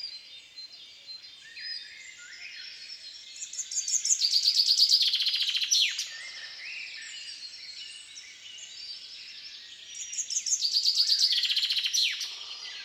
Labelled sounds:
Common Chaffinch (Fringilla coelebs)
- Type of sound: song